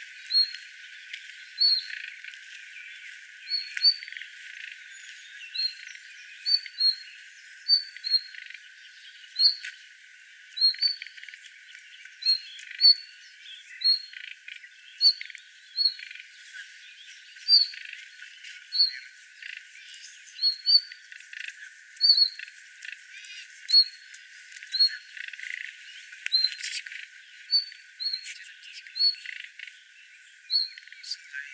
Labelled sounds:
Thrush Nightingale (Luscinia luscinia)
- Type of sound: alarm call